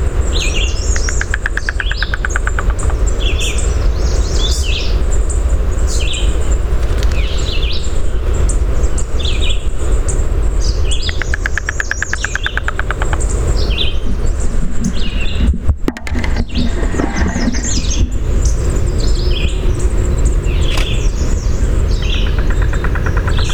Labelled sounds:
Yellow-billed Cuckoo (Coccyzus americanus)
- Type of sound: call